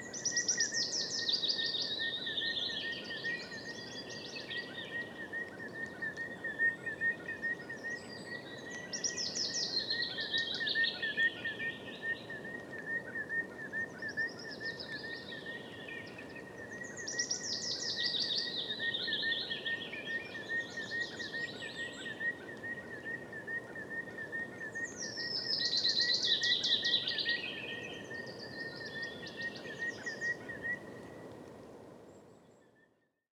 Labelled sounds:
Common Greenshank (Tringa nebularia)
- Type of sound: song